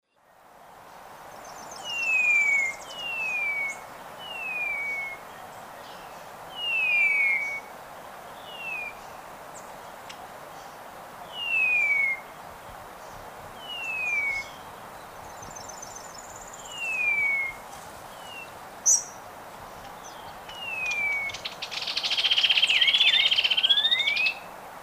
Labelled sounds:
Black-winged Saltator (Saltator atripennis)
- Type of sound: calls, songs
- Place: Pichincha: 1-4 km SSW of Tandayapa, Ecuador
- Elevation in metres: 1900
- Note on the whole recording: Moore et al. 2013: Bird Sounds of Ecuador DVD Pair (display?)